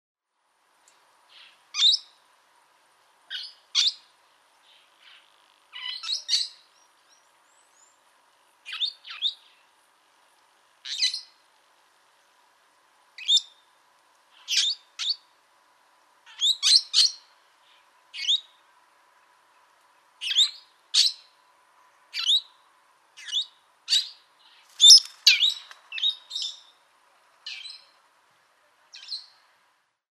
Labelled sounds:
Brown-headed Parrot (Poicephalus cryptoxanthus)
- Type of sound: call
- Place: Punda Maria area, Kruger National Park, Limpopo, South Africa
- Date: 2013-02-08 09:00